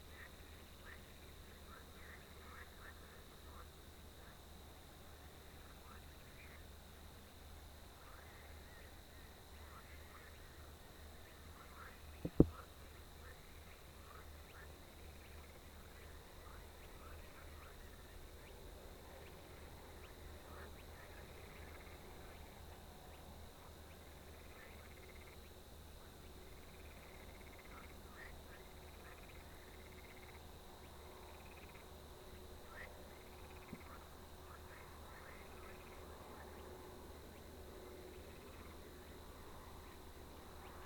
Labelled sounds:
Spotted Crake (Porzana porzana)
- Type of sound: song
- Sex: male
- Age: adult
- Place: Arrondissement d'Abbeville (near Noyelles-sur-Mer), Somme, Hauts-de-France, France
- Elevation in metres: 10
- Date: 2021-06-15 01:08